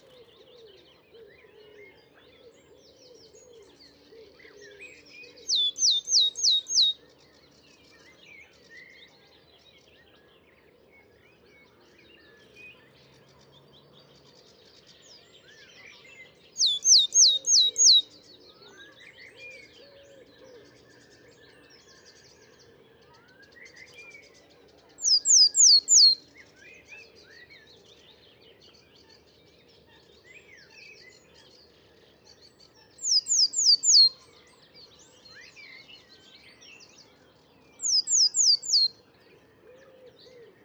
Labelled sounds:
Willow Tit (Poecile montanus)
- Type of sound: song